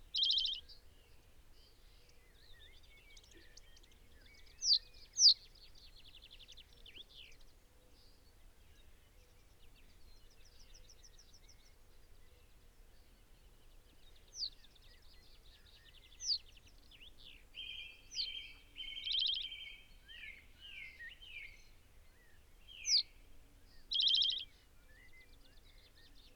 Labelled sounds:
Common Reed Bunting (Emberiza schoeniclus)
- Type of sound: song